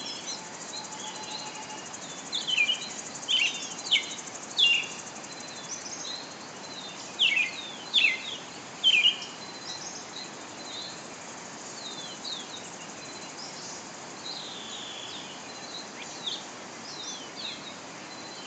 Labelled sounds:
Black-billed Thrush (Turdus ignobilis)
- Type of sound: song